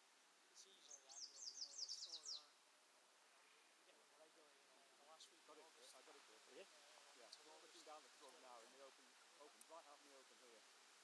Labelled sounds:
Greenish Warbler (Phylloscopus trochiloides)
- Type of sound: song